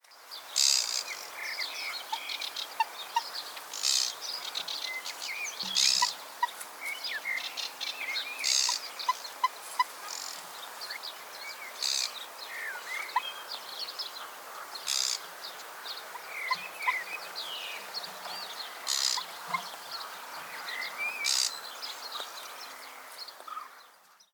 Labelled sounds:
Sedge Warbler (Acrocephalus schoenobaenus)
- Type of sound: call
- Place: Sentina Natural Regional Reserve, San Benedetto del Tronto, AP, Italy
- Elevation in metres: 0
- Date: 2017-03-26 14:00
- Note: Two birds calling each other among reeds